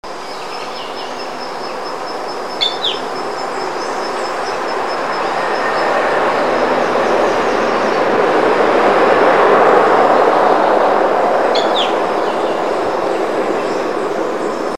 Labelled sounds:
Striolated Manakin (Machaeropterus striolatus)
- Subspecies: antioquiae
- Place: near Honda, central Magdalena valley, Tolima, Colombia
- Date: 1997-10-05 00:00